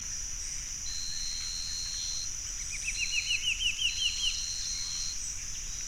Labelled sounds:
Green-backed Becard (Pachyramphus viridis)
- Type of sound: song
- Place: Carajás, Salobo area, Pará, Brazil
- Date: 2005-01-15 10:00
- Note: ID certainty 100%. (Archiv. tape 354 side B track 31 seq. A)